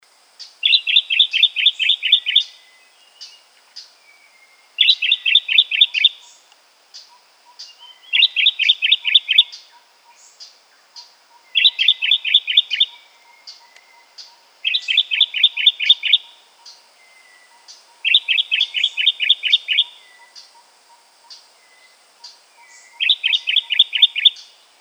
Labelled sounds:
Namuli Apalis (Apalis lynesi)
- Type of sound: duet
- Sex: female, male
- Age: adult
- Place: Nansua, Gurue, Zambezia Province, Mozambique
- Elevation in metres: 1900
- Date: 1988-12-18 10:00